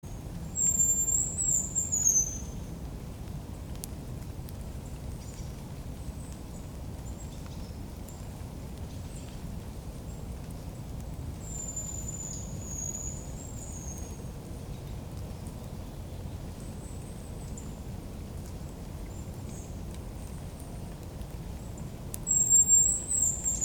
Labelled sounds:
Hazel Grouse (Tetrastes bonasia)
- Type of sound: call
- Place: Zvenigovsky District, Mari El Republic, Russian Federation
- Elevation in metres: 90
- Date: 2013-09-13 07:30